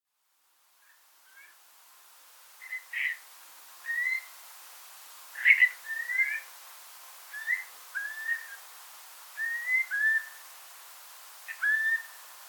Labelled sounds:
Eurasian Curlew (Numenius arquata)
- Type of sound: flight call
- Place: Arnhem, Arnhem, Gelderland, Netherlands
- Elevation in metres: 10
- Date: 2017-09-28 06:24